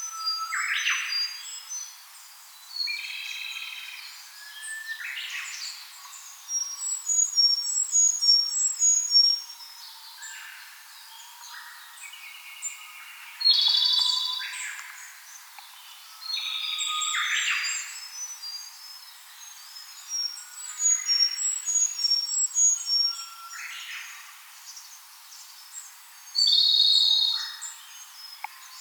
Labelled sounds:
Japanese Robin (Larvivora akahige)
- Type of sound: song